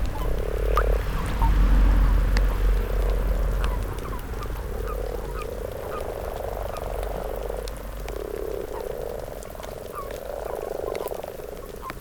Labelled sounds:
Common Frog (Rana temporaria)
- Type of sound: advertisement call